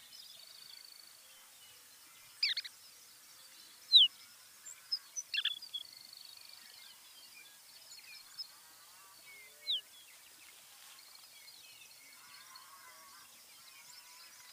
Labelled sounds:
Chestnut-collared Longspur (Calcarius ornatus)